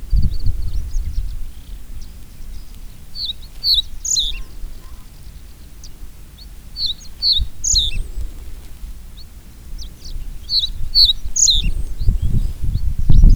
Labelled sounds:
Common Reed Bunting (Emberiza schoeniclus)
- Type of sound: song